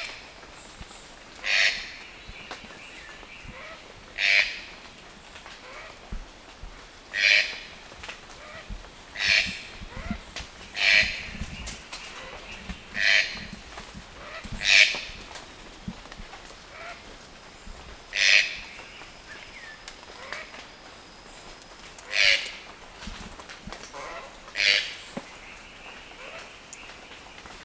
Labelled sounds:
Green-billed Toucan (Ramphastos dicolorus)
- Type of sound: call